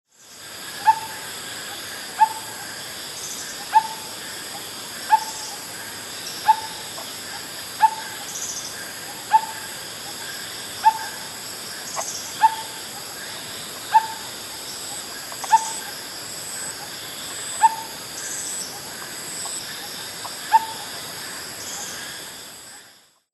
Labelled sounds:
Coppersmith Barbet (Psilopogon haemacephalus)
- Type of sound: song
- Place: KSNP; Kuala Selangor, Selangor, Malaysia
- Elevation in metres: 10
- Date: 2015-12-26 10:30